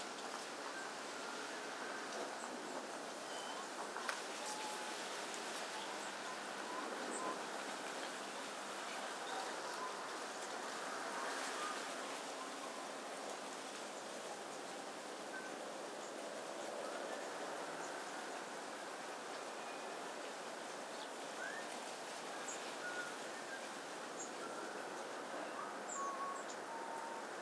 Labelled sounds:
Long-tailed Tit (Aegithalos caudatus)
- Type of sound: call